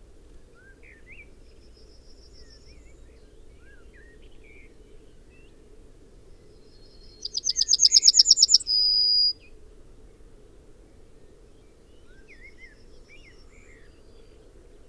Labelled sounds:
Yellowhammer (Emberiza citrinella)
- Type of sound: song